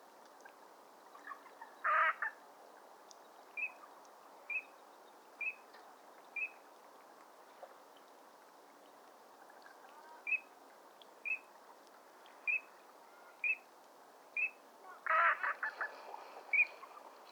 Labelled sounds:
Eurasian Teal (Anas crecca)
- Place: Sainte-Gemmes-sur-Loire, Maine-et-Loire, Pays de la Loire, France
- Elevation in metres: 20
- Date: 2021-03-21 03:00